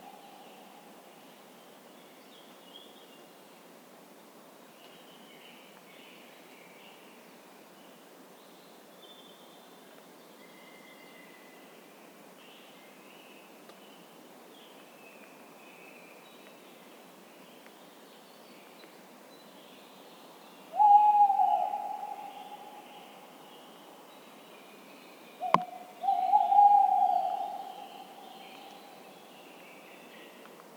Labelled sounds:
Tawny Owl (Strix aluco)
- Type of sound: song